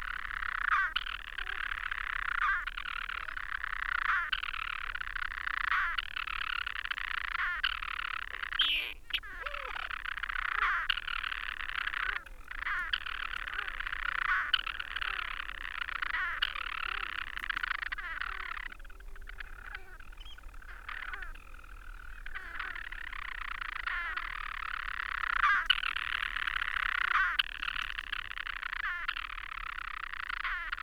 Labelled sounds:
European Storm Petrel (Hydrobates pelagicus)
- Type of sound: song